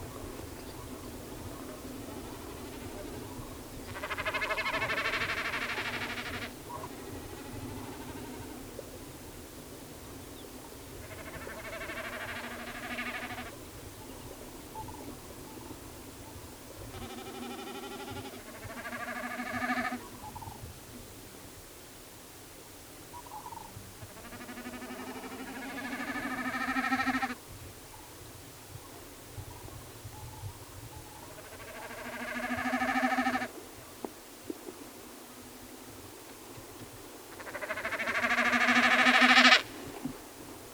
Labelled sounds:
Common Snipe (Gallinago gallinago)
- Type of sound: song